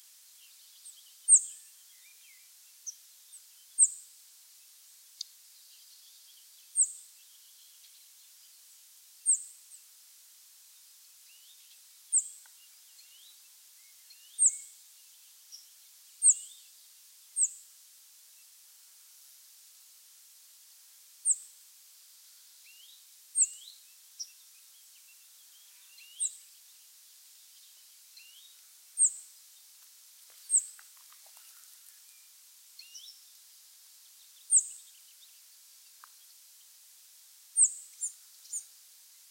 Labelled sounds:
Rock Bunting (Emberiza cia)
- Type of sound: call
- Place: Castellane, Alpes-de-Haute-Provence, Provence-Alpes-Côte d'Azur, France
- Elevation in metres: 1300
- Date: 2019-07-02 07:00